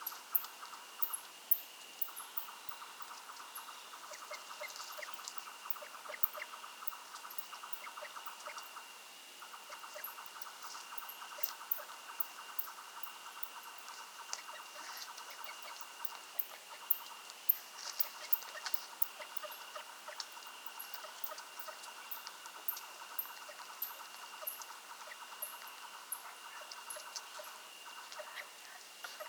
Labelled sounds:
Griffon Vulture (Gyps fulvus)
- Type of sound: call